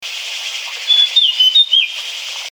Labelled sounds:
Dusky Fulvetta (Schoeniparus brunneus)
- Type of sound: song
- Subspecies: superciliaris
- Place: Shangrao Shi, Jiangxi Sheng, China
- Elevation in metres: 140
- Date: 2019-05-16 09:20